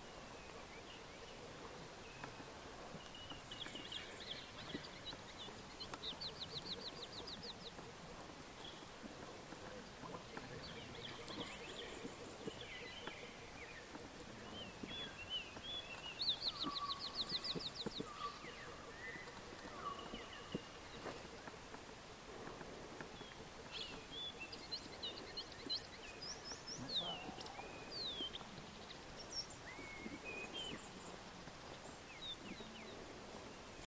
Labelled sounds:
Forest Rock Thrush (Monticola sharpei)
- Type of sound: song